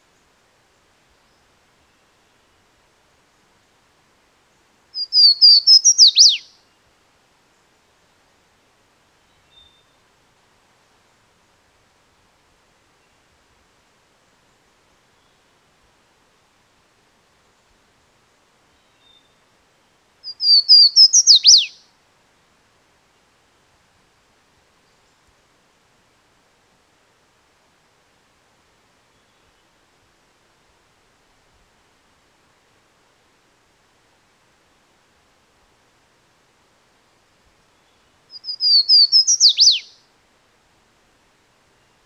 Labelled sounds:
Swainson's Warbler (Limnothlypis swainsonii)
- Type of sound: song